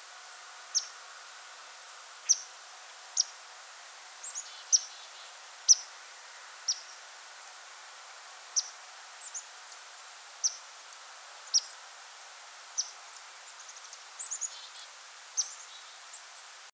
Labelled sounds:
Swamp Sparrow (Melospiza georgiana)
- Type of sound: call